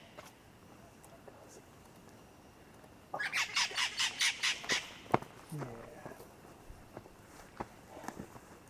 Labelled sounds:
White-fronted Amazon (Amazona albifrons)
- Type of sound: flight call
- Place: Reserva El Jaguar, Jinotega, Nicaragua
- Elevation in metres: 1300
- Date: 2017-03-05 17:35